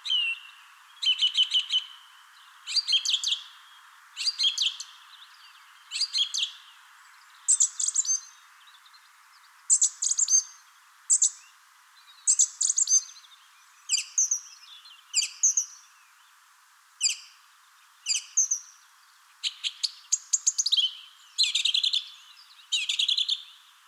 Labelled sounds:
Song Thrush (Turdus philomelos)
- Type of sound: song